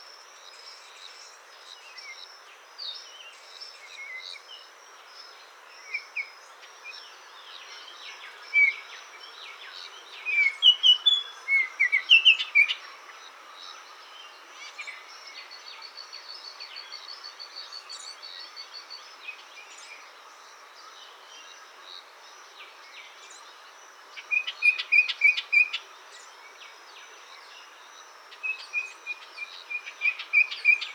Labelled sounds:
Yellow-backed Oriole (Icterus chrysater)
- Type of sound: song
- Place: Vereda la Victoria hacia Bello Horizonte, Tamara, Casanare, Colombia
- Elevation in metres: 550
- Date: 2015-03-25 06:40
- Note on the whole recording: ID accurancy: 100%. Habitat: Mata de monte. Distance to mic: 20 m. Tascam DR-100MKII, Sennheiser ME66. Reference: 150325_2186A